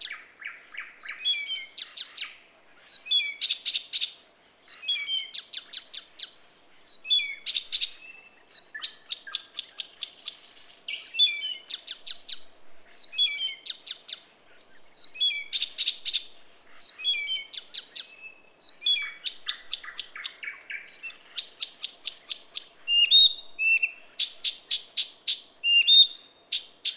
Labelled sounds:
Blyth's Reed Warbler (Acrocephalus dumetorum)